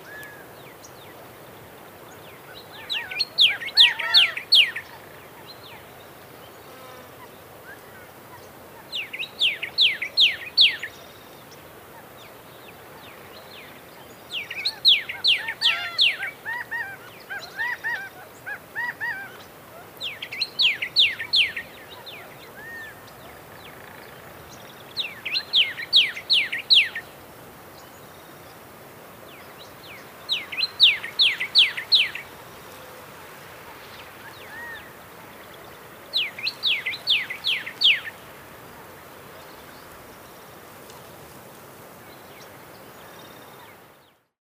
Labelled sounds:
Pyrrhuloxia (Cardinalis sinuatus)
- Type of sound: song